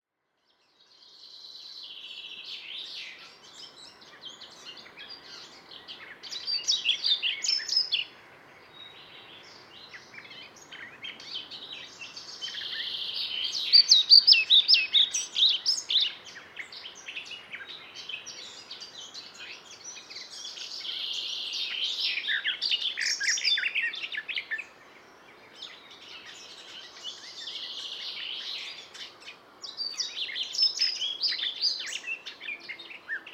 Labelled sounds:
European Pied Flycatcher (Ficedula hypoleuca)
- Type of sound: song
- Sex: male
- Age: adult
- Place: Fysingen, Sigtuna Municipality, Stockholms län, Sweden
- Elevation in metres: 0
- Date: 2023-05-21 10:30
- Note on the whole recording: Adult male on breeding territory